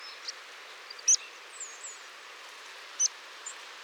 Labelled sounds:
Meadow Pipit (Anthus pratensis)
- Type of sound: call
- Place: Île-de-Sein, Finistère, Bretagne, France
- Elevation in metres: 0
- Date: 2022-10-07 08:30